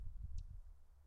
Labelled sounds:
Dusky Warbler (Phylloscopus fuscatus)
- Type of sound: call
- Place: Ostvorpommern (near Kröslin), Mecklenburg-Vorpommern, Germany
- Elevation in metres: 10
- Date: 2015-11-06 16:00